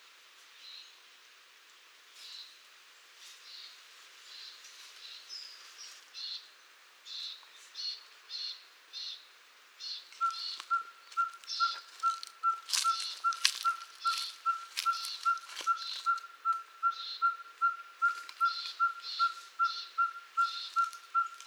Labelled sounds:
Colima Pygmy Owl (Glaucidium palmarum)
- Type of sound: song